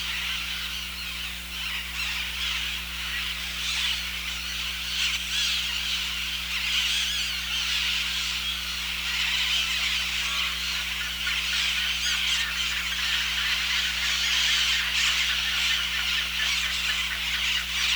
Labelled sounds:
Blue-crowned Parakeet (Thectocercus acuticaudatus)
- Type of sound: flight call